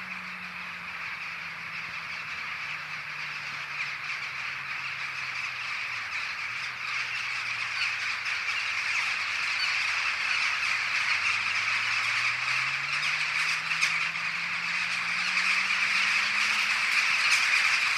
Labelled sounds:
Western Jackdaw (Coloeus monedula)
- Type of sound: flight call